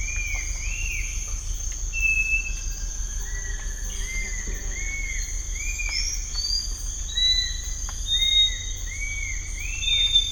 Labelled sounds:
Southern Nightingale-Wren (Microcerculus marginatus)
- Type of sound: song